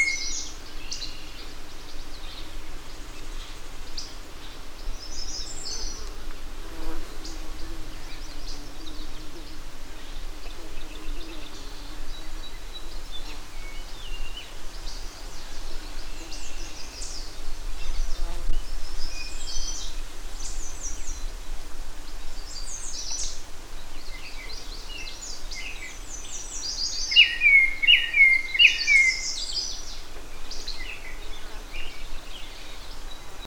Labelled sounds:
Baltimore Oriole (Icterus galbula)